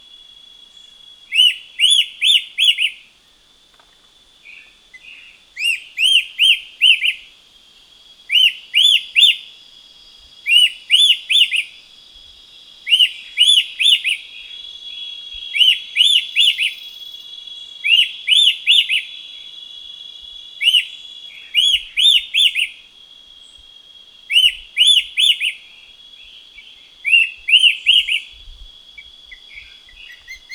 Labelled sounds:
Rufous-tailed Attila (Attila phoenicurus)
- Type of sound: call, song
- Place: Paranapiacaba, Santo André, São Paulo State, Brazil
- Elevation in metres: 850
- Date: 2019-01-21 10:00